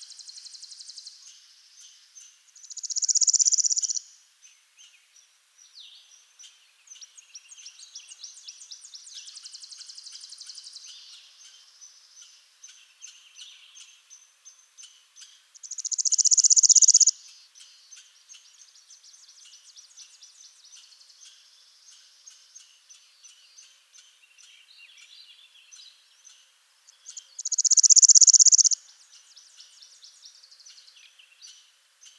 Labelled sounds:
Palm Warbler (Setophaga palmarum)
- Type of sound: song